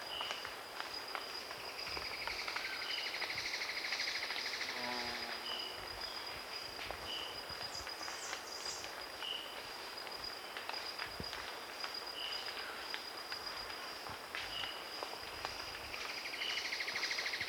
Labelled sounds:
Alagoas Foliage-gleaner (Philydor novaesi)